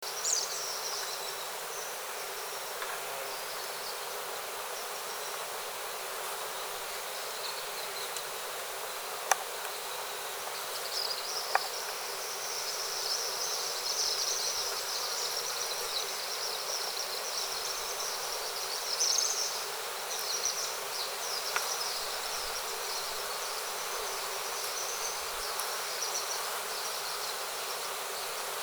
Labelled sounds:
Grey-rumped Swift (Chaetura cinereiventris)
- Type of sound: flight call
- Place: Purus River, Boca do Acre, State of Amazonas, Brazil
- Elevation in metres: 150
- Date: 2016-05-24 06:30
- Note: FCF01656 - Fonoteca Casa da Floresta